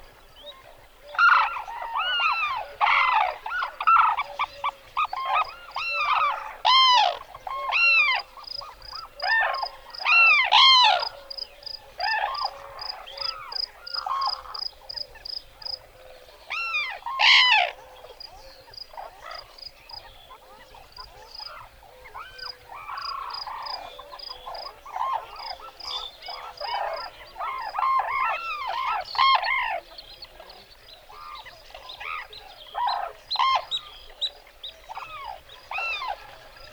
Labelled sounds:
Sarus Crane (Antigone antigone)
- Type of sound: call